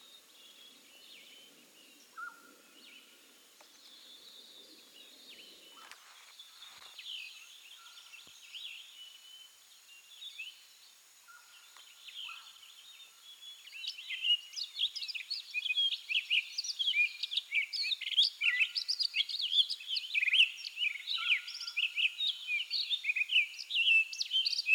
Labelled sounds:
Townsend's Solitaire (Myadestes townsendi)
- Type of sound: song